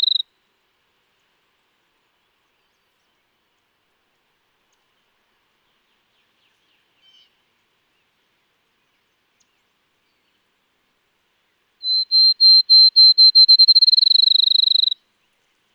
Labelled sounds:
Field Sparrow (Spizella pusilla)
- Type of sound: song